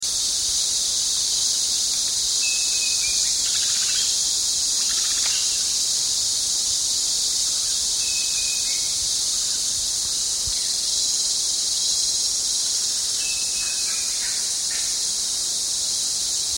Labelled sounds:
Cinnamon Woodpecker (Celeus loricatus)
- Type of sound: call
- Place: Pipeline Road, Colon, Panama
- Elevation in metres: 100
- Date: 2008-08-31 9:00
- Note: An admittedly mediocre recording of a species I have found hard to pin down!